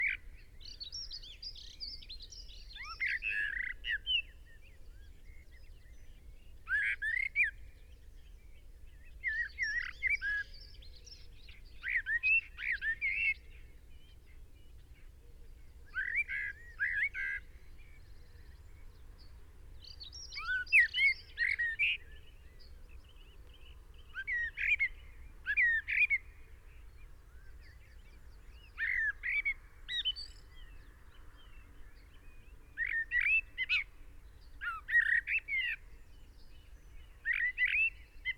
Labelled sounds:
Common Blackbird (Turdus merula)
- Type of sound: song
- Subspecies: merula
- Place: Ryedale District, (near Helperthorpe), North Yorkshire, England, United Kingdom
- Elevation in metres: 80
- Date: 2019-03-21 05:40